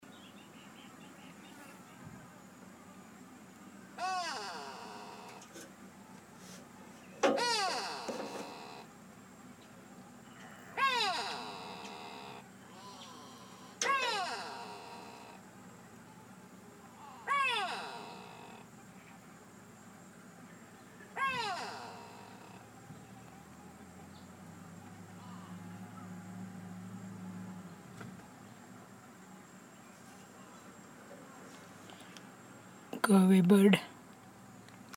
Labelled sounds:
Grey Go-away-bird (Crinifer concolor)
- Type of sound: song
- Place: Xaxaba, Ngamiland East, North-West District, Botswana
- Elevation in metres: 950
- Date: 2019-10-30 12:00
- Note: and some other birds